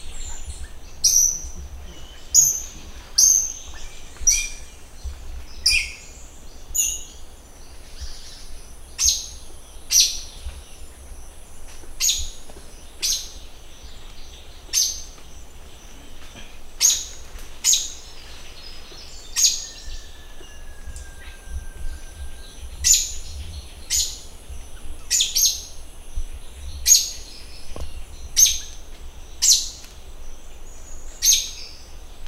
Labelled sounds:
Bernier's Vanga (Oriolia bernieri)
- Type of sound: call